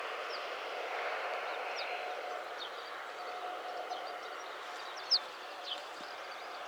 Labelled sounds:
Western Yellow Wagtail (Motacilla flava)
- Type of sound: flight call
- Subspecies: thunbergi
- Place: Leucate, Aude, Languedoc-Roussillon, France
- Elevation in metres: 40
- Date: 2021-05-12 07:00